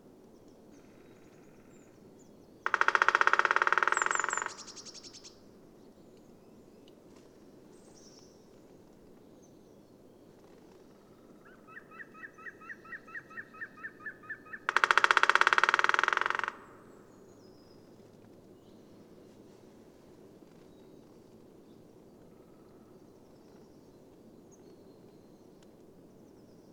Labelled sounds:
White-backed Woodpecker (Dendrocopos leucotos)
- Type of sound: drumming